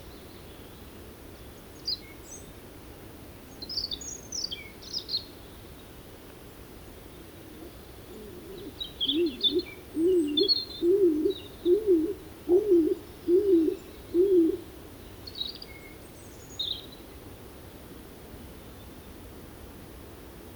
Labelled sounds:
Stock Dove (Columba oenas)
- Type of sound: song